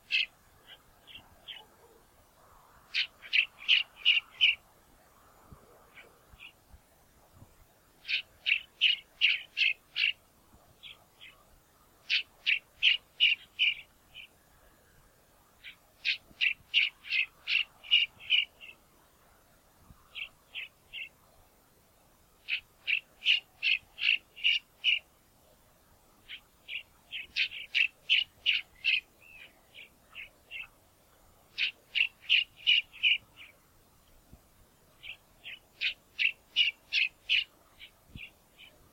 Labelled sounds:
Karoo Chat (Emarginata schlegelii)
- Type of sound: song